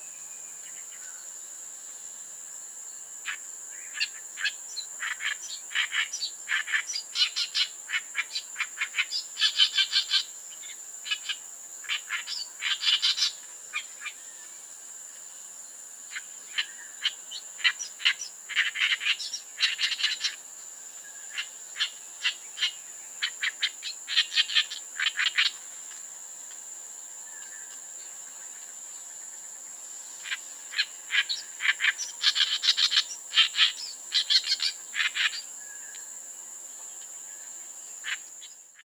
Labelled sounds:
Oriental Reed Warbler (Acrocephalus orientalis)
- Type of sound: subsong